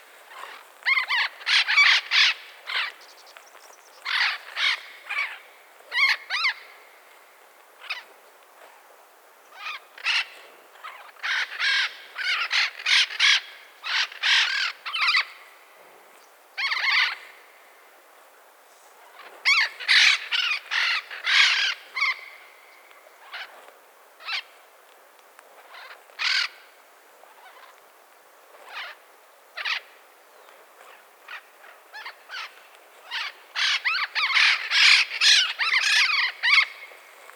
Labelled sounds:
Yellow-eared Parrot (Ognorhynchus icterotis)
- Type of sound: flight call
- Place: Área La Ceja/Toche, Hacienda Las Cruces, Colombia
- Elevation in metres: 2600
- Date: 2020-08-06 17:50
- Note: dormitory of 9 birds, same as XC582922